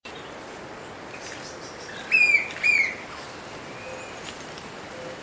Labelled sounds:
Cream-colored Woodpecker (Celeus flavus)
- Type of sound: call
- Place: Tucupita, Delta Amacuro, Venezuela
- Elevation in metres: 0
- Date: 2009-02-07 10:00